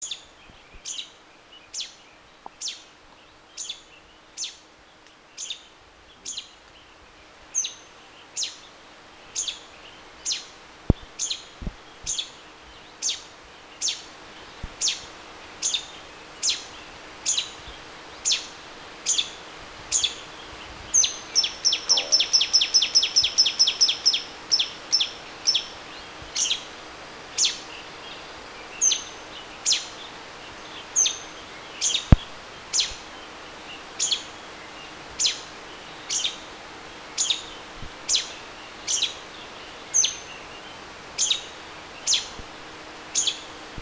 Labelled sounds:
Mountain Bulbul (Ixos mcclellandii)
- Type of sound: call
- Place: Sanqing Shan, Jiangxi, China
- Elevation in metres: 850
- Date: 2010-10-02 12:00